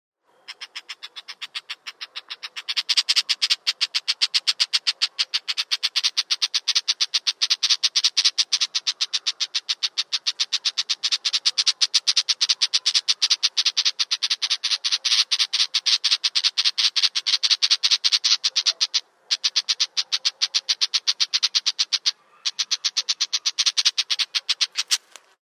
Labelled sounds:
Red-backed Shrike (Lanius collurio)
- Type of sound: call
- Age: juvenile
- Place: Bács-Kiskun, Hungary
- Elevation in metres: 110
- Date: 2020-08-13 18:00